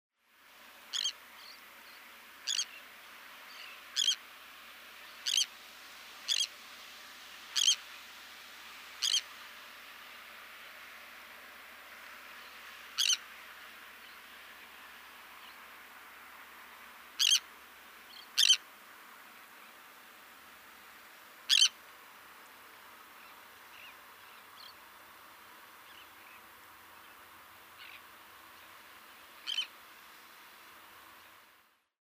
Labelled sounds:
Cabot's Tern (Thalasseus acuflavidus)
- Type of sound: flight call
- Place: Jetty Park, Port Canaveral, Florida, United States
- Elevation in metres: 0
- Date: 2015-09-10 08:18
- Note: flying over inlet